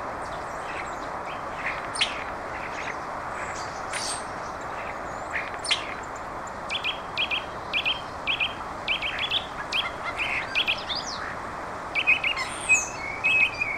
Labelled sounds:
Common Starling (Sturnus vulgaris)
- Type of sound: song